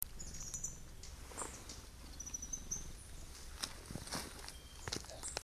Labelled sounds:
Santa Marta Mountain Tanager (Anisognathus melanogenys)
- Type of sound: call
- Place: RNA El Dorado, Sierra de Santa Marta, Magdalena, Colombia
- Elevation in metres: 1700
- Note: Former Mystery 1157. Bird not seen. ID tentative